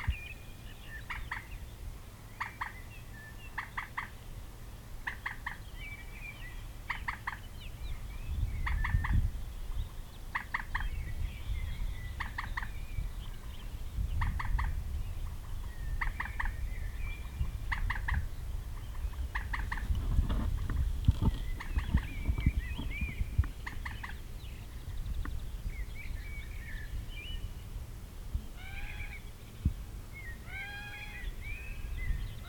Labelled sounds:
Common Moorhen (Gallinula chloropus)
- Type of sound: call